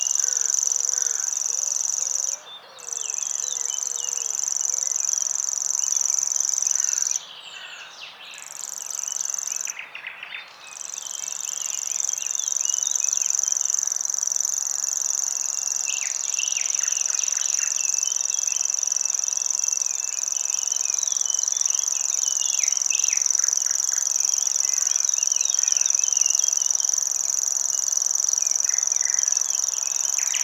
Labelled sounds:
Common Grasshopper Warbler (Locustella naevia)
- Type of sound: song
- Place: Toruń, Toruń, kujawsko-pomorskie, Poland
- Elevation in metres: 40
- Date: 2018-05-01 05:25